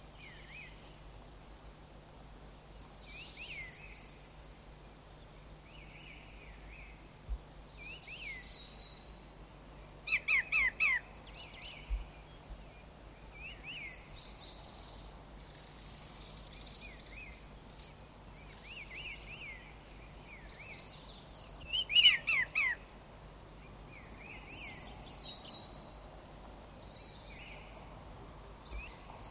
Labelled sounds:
Elliot's Laughingthrush (Trochalopteron elliotii)
- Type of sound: song